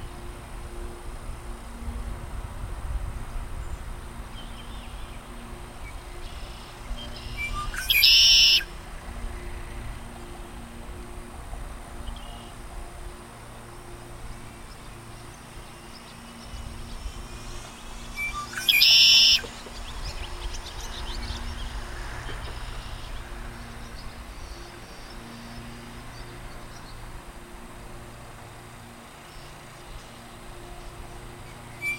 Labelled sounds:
Red-winged Blackbird (Agelaius phoeniceus)